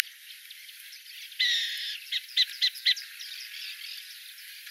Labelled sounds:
Burrowing Owl (Athene cunicularia)
- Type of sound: call
- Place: Altos de Chipión, San Justo, Córdoba, Argentina
- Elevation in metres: 70
- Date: 2023-08-04 15:00